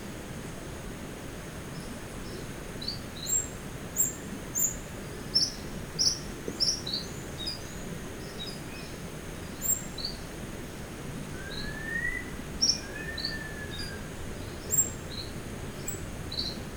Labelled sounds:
Scaly-breasted Hummingbird (Phaeochroa cuvierii)
- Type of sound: song